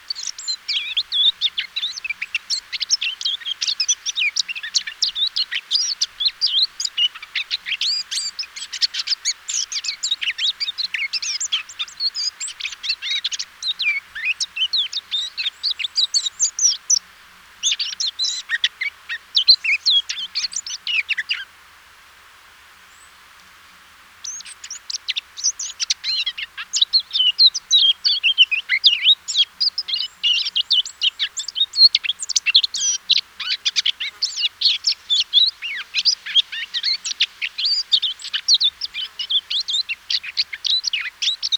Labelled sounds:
Eurasian Blackcap (Sylvia atricapilla)
- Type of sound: subsong